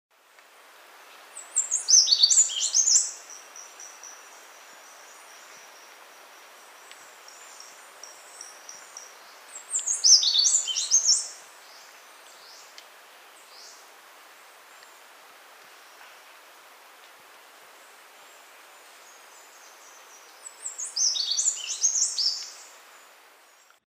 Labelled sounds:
Choco Vireo (Vireo masteri)
- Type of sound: song
- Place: Nariño: Río Ñambí, Colombia
- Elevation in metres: 1250